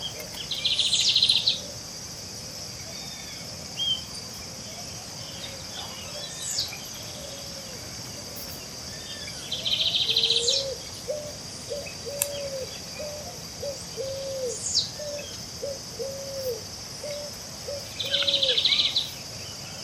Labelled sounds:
Lined Seedeater (Sporophila lineola)
- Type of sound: song
- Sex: male
- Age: adult
- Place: Reserva do Setor Sítio de Recreio Caraíbas-Goiânia, Goiás, Brazil
- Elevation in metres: 750
- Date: 2022-04-01 7:08